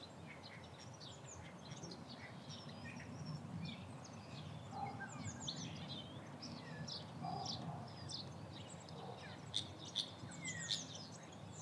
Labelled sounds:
Common Starling (Sturnus vulgaris)